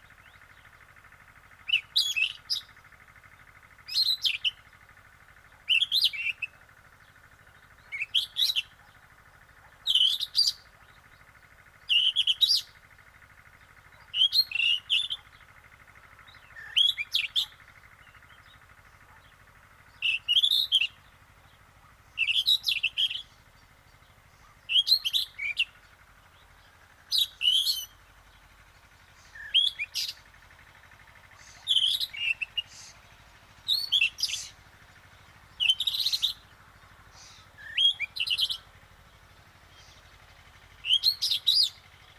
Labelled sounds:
Rufous-tailed Scrub Robin (Cercotrichas galactotes)